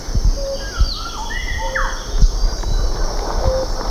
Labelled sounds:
Black-bellied Wren (Pheugopedius fasciatoventris)
- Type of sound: song
- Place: Carara NP, Puntarenas Prov., Costa Rica
- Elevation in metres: 260
- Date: 1996-03-04